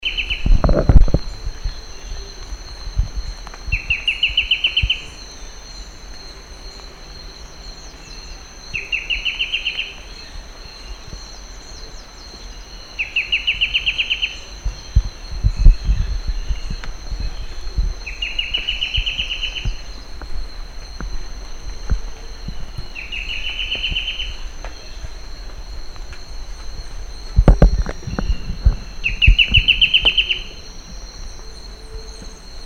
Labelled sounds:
Tinnmaurfugl (Cercomacra tyrannina)
- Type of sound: song
- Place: Puentes Colgantes, Arenal, San Carlos, Alajuela, Costa Rica
- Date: 2009-09-09 5:40